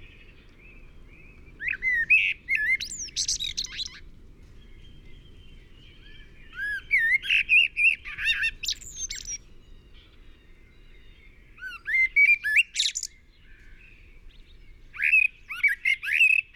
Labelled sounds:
Common Blackbird (Turdus merula)
- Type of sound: song